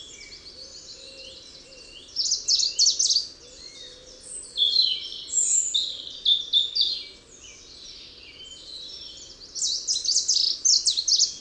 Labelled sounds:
Green Warbler (Phylloscopus nitidus)
- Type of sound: song
- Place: De Cocksdorp, Texel, Noord-Holland, Netherlands
- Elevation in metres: 0
- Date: 2020-06-10 07:00